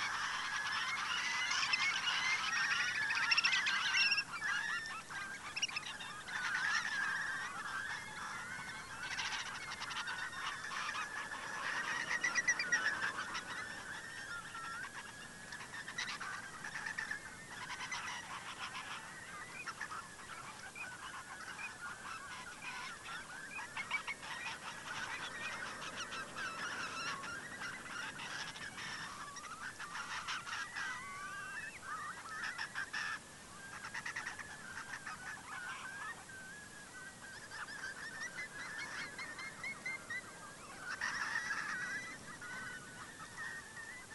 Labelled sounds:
Eurasian Whimbrel (Numenius phaeopus)
- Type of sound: chatter